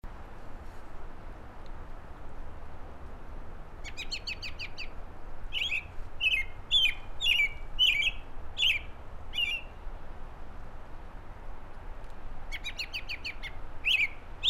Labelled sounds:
American Robin (Turdus migratorius)
- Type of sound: call,song
- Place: Christmas Hill, Victoria, Vancouver Island, BC, Canada
- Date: 2013-03-17 07:57